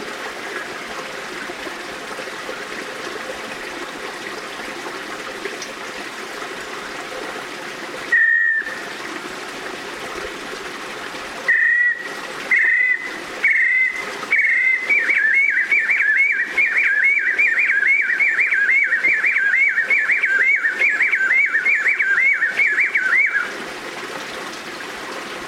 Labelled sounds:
Singing Quail (Dactylortyx thoracicus)
- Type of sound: call